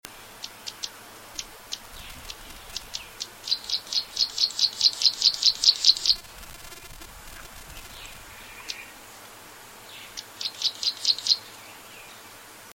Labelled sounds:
Black-chested Prinia (Prinia flavicans)
- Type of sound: call
- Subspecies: flavicans
- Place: Erongo, Namibia
- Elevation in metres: 1200
- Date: 2009-11-14 08:17